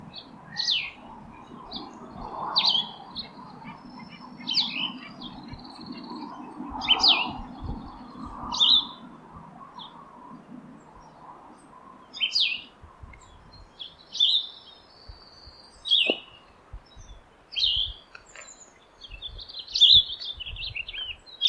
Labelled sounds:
Cassin's Vireo (Vireo cassinii)
- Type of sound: song
- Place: Rayhouse Rd, Yolo County, California, United States
- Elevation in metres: 220
- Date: 2018-05-19 10:30